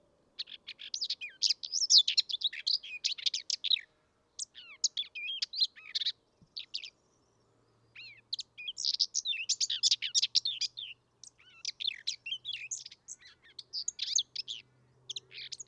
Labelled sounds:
Common Whitethroat (Curruca communis)
- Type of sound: song